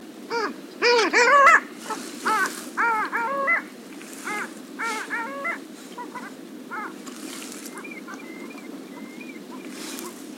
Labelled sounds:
Long-tailed Duck (Clangula hyemalis)
- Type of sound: call, flight call, song
- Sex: male
- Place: Dividalshytta, Målselv, Troms, Norway
- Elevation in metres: 600
- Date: 2017-06-19 08:30